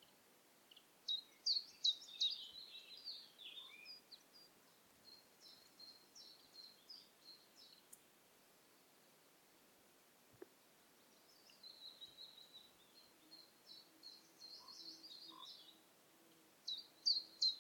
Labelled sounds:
Common Chiffchaff (Phylloscopus collybita)
- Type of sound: song